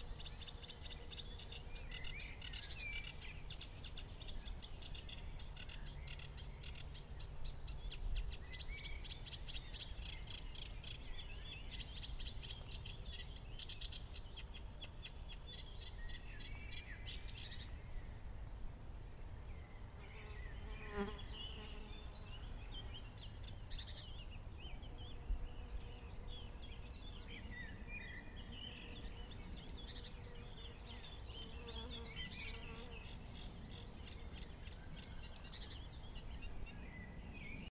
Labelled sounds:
Eurasian Reed Warbler (Acrocephalus scirpaceus)
- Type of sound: song